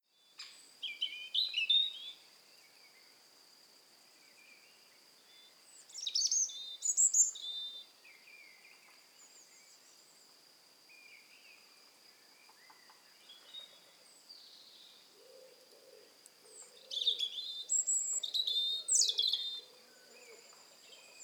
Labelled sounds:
European Robin (Erithacus rubecula)
- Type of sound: song
- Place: Causses du Quercy Natural Regional Park (near Caniac-du-Causse), Lot, Occitanie, France
- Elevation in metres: 340
- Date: 2021-04-18 10:45